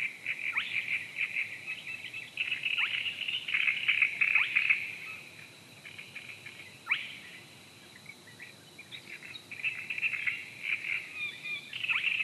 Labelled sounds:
Great Reed Warbler (Acrocephalus arundinaceus)
- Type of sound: song